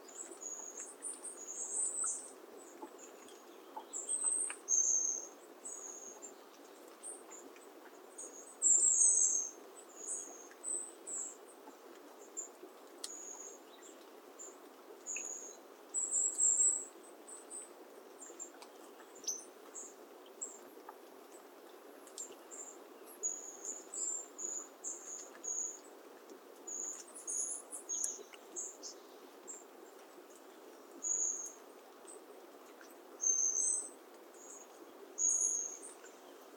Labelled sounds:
Common Firecrest (Regulus ignicapilla)